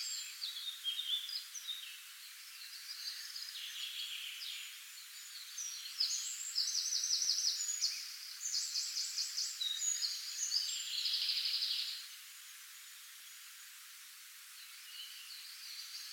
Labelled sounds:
Eurasian Wren (Troglodytes troglodytes)
- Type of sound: song